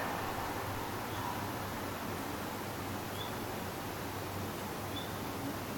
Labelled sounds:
Common Nightingale (Luscinia megarhynchos)
- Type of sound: nocturnal flight call
- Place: Valencia city, Comunidad Valenciana, Spain
- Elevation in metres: 10
- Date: 2020-04-22 04:54
- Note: Nocturnal recording in the city. Amplify x3